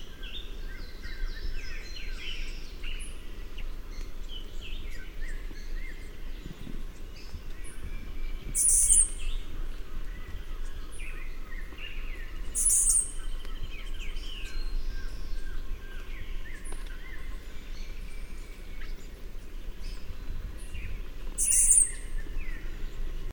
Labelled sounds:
Uniform Finch (Haplospiza unicolor)
- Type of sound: song